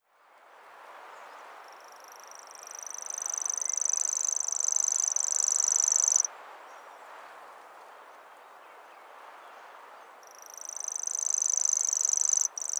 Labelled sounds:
Common Grasshopper Warbler (Locustella naevia)
- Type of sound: song
- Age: adult
- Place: Comarca Vaqueira (near Ferroy), Asturias, Principado de Asturias, Spain
- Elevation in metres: 850
- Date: 2023-04-25 7:21
- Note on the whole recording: Observed while singing from a Ulex sp. The same bird of the XC795646 file